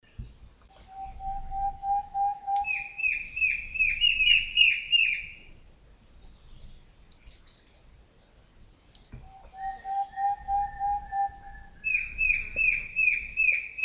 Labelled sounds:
Thrush-like Antpitta (Myrmothera campanisona)
- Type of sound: song
- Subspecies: campanisona
- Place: PN Virua, Roraima, Brazil
- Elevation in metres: 75
- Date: 2006-08-09 7:45